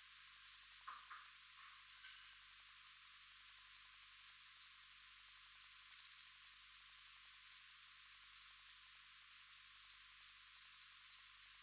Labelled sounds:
Uromenus maroccanus
- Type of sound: calling song